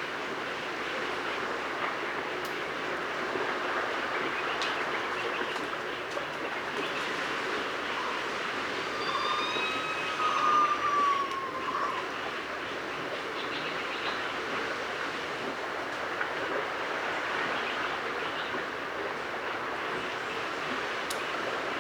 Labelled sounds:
Philippine Megapode (Megapodius cumingii)
- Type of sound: song